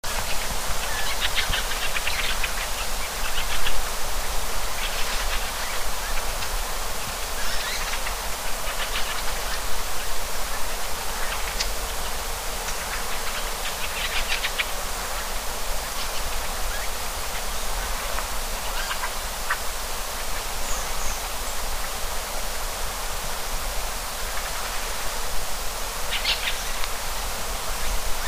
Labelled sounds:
Fieldfare (Turdus pilaris)
- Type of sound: alarm call, call
- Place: Saarijärvi, Saarijärvi-Viitasaari sub-region, Central Finland, Finland
- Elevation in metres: 140
- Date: 2019-08-19 15:00
- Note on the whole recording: It was a flock consisting of nearly fifty birds